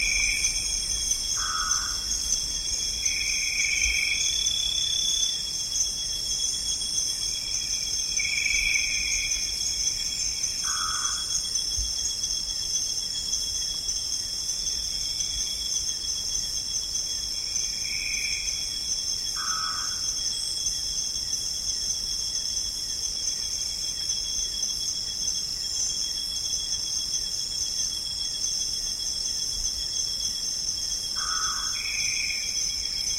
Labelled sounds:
Sunda Frogmouth (Batrachostomus cornutus)
- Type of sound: song
- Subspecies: cornutus
- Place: Sumatra, Way Kambas, Indonesia
- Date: 2002-04-27